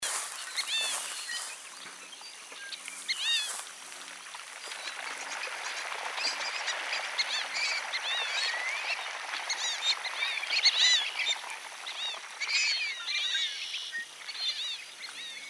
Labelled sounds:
Fulvous Whistling Duck (Dendrocygna bicolor)
- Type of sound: call, flight call
- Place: 1 (near Lake Arthur), Jefferson Davis Parish, Louisiana, United States
- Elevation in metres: 0
- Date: 2015-05-02 10:00
- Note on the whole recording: A flock of about 10 that flushed from a flooded field upon my approach, then flew overhead